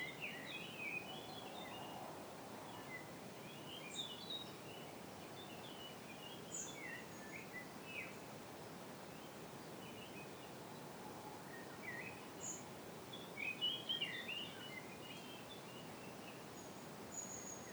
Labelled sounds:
Spotted Flycatcher (Muscicapa striata)